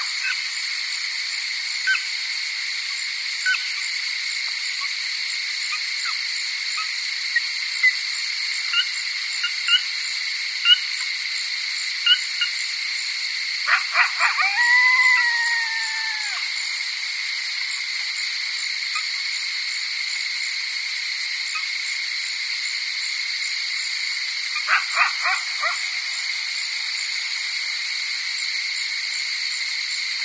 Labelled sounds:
Sora (Porzana carolina)
- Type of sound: alarm call
- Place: Index Rd. marshes, Settles Ford Conservation Area, Cass County, Missouri, United States
- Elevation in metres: 240
- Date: 2016-10-23 19:00
- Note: Alarm calls of a couple of birds in response to coyotes howling and barking nearby at dusk